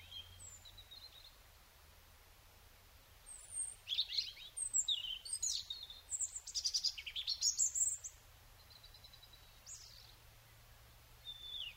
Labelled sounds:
European Robin (Erithacus rubecula)
- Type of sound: song